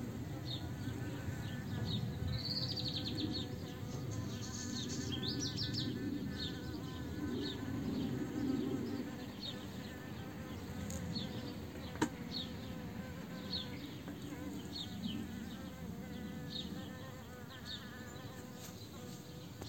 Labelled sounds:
Black Redstart (Phoenicurus ochruros)
- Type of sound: song